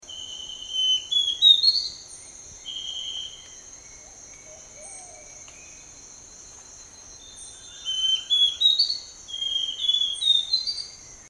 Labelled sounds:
Northern Chestnut-tailed Antbird (Sciaphylax castanea)
- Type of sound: song
- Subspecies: centunculorum
- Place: Allpahuayo-Mishana reserve, Peru
- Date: 2010-10-13